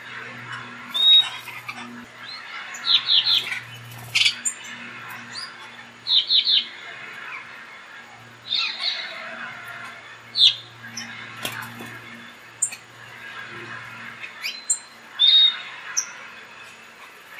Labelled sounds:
Purple-throated Euphonia (Euphonia chlorotica)
- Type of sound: call, song
- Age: adult
- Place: Reserva do Setor Sítio de Recreio Caraíbas-Goiânia, Goiás, Brazil
- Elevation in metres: 750
- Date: 2021-04-20 11:36